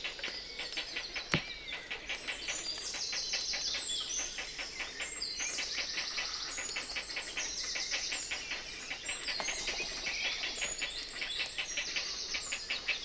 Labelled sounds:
Grey Heron (Ardea cinerea)